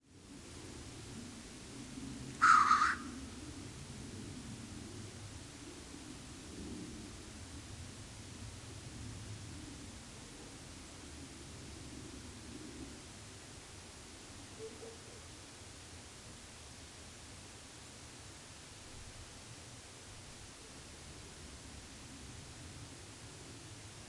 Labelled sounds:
Black Grouse (Lyrurus tetrix)
- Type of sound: song
- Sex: male
- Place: Puhatu, Alutaguse Rural Municipality, Ida-Viru maakond, Estonia
- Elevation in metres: 40
- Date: 2023-04-29 03:30